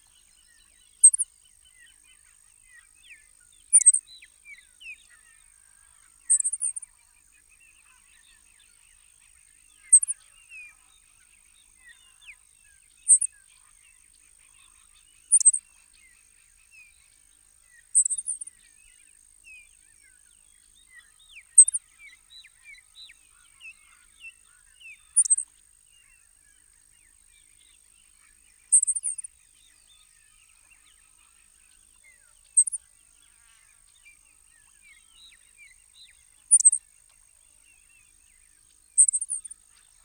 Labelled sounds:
Black-masked Finch (Coryphaspiza melanotis)
- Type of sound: song